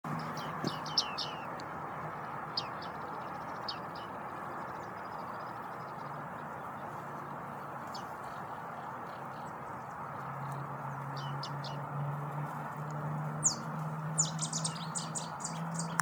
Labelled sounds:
Bearded Reedling (Panurus biarmicus)
- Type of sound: song
- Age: adult
- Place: RSPB Rainham Marshes, Purfleet, Thurrock, England, United Kingdom
- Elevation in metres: 0
- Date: 2022-04-14 11:16